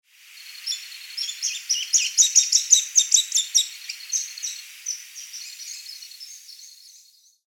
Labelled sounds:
Tiny Hawk (Accipiter superciliosus)
- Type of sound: call
- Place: Paraguay Santa Rosa, Caaguazu, Paraguay
- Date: 2002-09-06